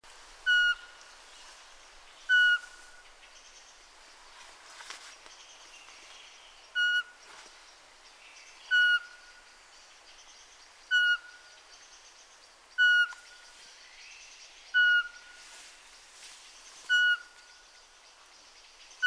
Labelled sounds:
Eurasian Pygmy Owl (Glaucidium passerinum)
- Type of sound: song
- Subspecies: passerinum
- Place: Białowieża Forest, Poland
- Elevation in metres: 150
- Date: 2015-05-21 20:00
- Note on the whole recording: Because kindness of Mateusz Szymura